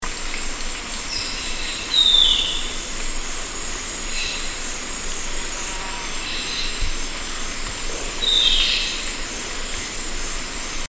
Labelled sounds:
White-browed Hawk (Leucopternis kuhli)
- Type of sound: canto de voo
- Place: Mata do Polo - MD, Porto Velho-RO, Rondônia, Brazil
- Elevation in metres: 120
- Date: 2015-10-28 07:30
- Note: habitat:Amazônia - Terra Firme; recorder:Sony PCM-M10; microphone:Sennheiser ME-066; volume setting:7.; weather:Ensolarado